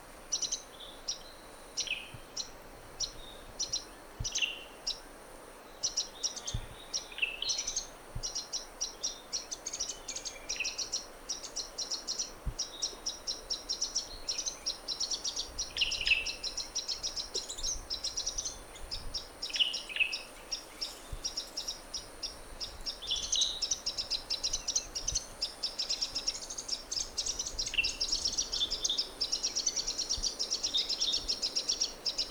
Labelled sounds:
Crimson-backed Sunbird (Leptocoma minima)
- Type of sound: call
- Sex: female, male
- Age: adult
- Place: Makki estate, Makkimala, India
- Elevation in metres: 850
- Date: 2022-11-19 15:00
- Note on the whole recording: 4 or more male individuals were foraging actively among flowers and foliage of shrubs and trees. They were very much vocal. One female bird was also foraging there